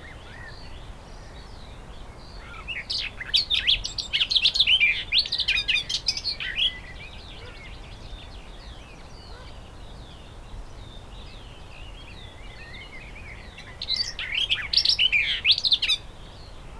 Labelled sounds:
Barred Warbler (Curruca nisoria)
- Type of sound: song